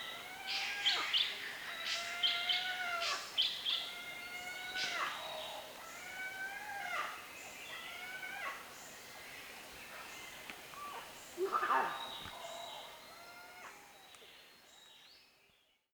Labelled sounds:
Lesser Fish Eagle (Haliaeetus humilis)
- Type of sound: call